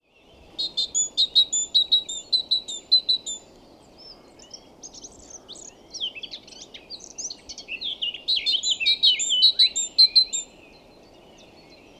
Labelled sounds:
Great Tit (Parus major)
- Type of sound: song
- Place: Montfort-sur-Boulzane, Aude, Occitanie, France
- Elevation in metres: 1300
- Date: 2021-05-09 10:40
- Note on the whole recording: Shy song. fr-2le + pro mini parabolic